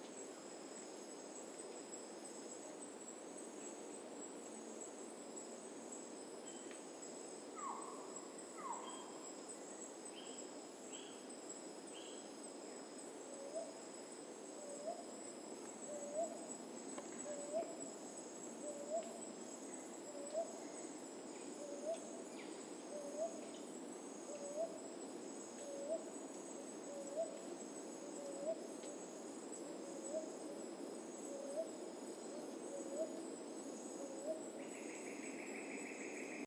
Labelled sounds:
Brown Hawk-Owl (Ninox scutulata)
- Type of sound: call